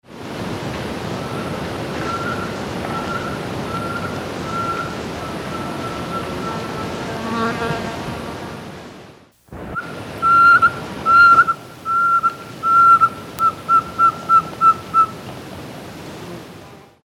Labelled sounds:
Andean Pygmy Owl (Glaucidium jardinii)
- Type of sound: song
- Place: Morona-Santiago: Páramo de Matanga, Ecuador
- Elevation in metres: 3100
- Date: 1996-02-07 8:00